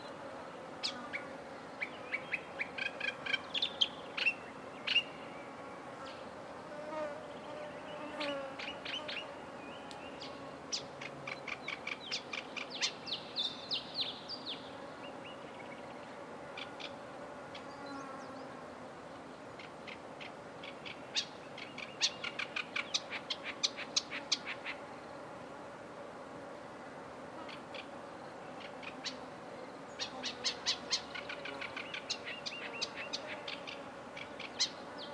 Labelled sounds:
African Reed Warbler (Acrocephalus baeticatus)
- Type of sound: song